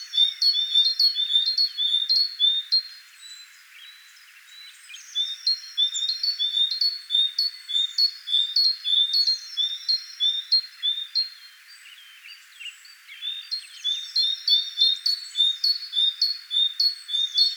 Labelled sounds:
Great Tit (Parus major)
- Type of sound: song